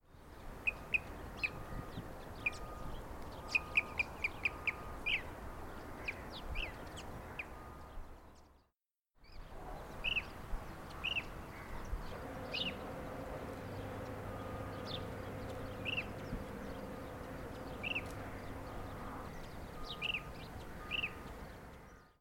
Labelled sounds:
Blue-cheeked Bee-eater (Merops persicus)
- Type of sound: call, flight call
- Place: Raysut, Dhofar, Oman
- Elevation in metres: 40
- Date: 2018-12-03 08:00
- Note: Calls from a small group of late migrants perching in trees on the edge of the site. Long periods of silence cut out